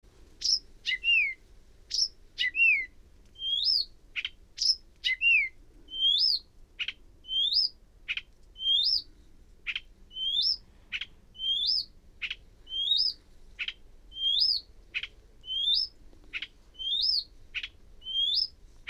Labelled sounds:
Blyth's Reed Warbler (Acrocephalus dumetorum)
- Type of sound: mimicry/imitation, song
- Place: Uppsala, Uppsala län, Sweden
- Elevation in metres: 10
- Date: 2020-07-06 23:30